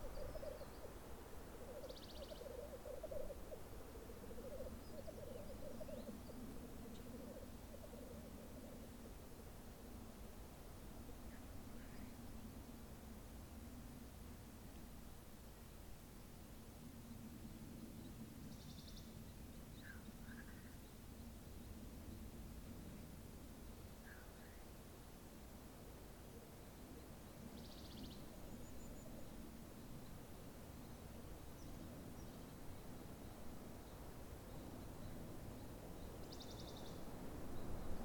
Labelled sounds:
Black Grouse (Lyrurus tetrix)
- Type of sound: song